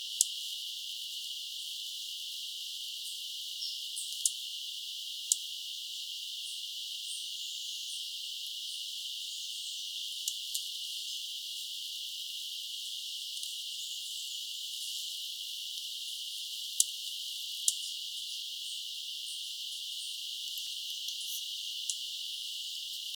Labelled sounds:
Gorgeted Woodstar (Chaetocercus heliodor)
- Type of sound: call